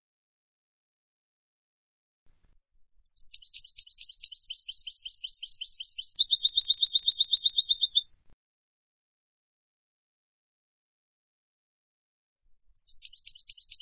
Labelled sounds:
European Goldfinch (Carduelis carduelis)
- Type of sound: song